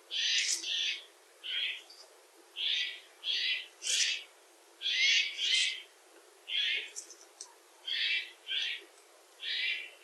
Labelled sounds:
Eurasian Jay (Garrulus glandarius)
- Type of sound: alarm call